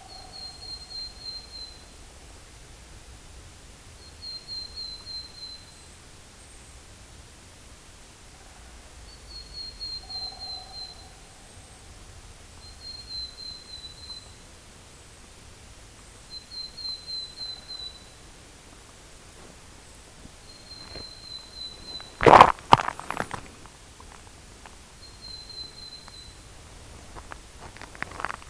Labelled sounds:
Willow Tit (Poecile montanus)
- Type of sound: song